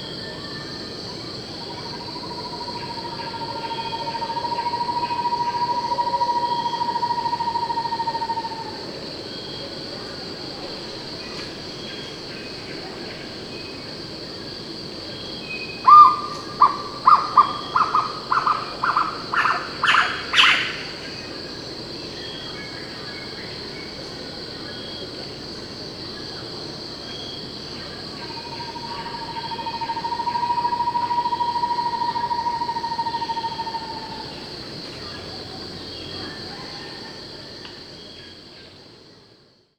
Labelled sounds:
Asian Barred Owlet (Glaucidium cuculoides)